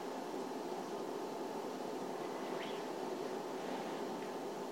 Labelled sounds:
Spotted Crake (Porzana porzana)
- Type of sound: nocturnal flight call
- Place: Dosolo (near Villastrada), Provincia di Mantova, Lombardia, Italy
- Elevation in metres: 20
- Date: 2020-04-03 00:16